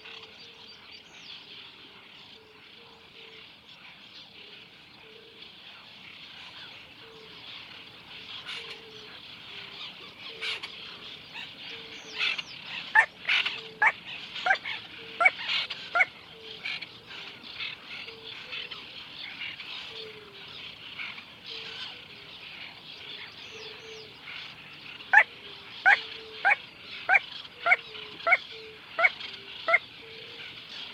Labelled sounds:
Little Crake (Zapornia parva)
- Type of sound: call